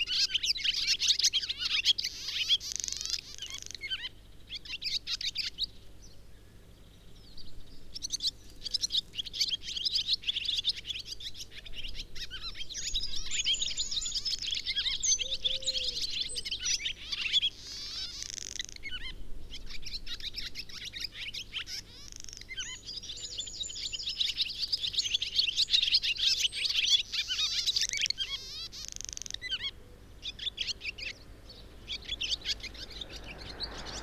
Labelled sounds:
Barn Swallow (Hirundo rustica)